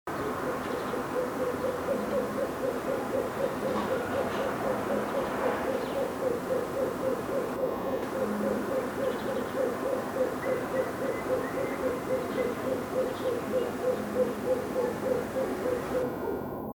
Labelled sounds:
Speckled Pigeon (Columba guinea)
- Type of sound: song
- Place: Pawaga Road, lodging, Iringa town, Tanzania
- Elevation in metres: 1635
- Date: 2018-10-29 07:20
- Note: Volume increased using Audacity and 'auto heal selection' used in Audition. House sparrow has been introduced to Tanzania and is rapidly spreading through the country - started from Zanzibar then Dar es Salaam area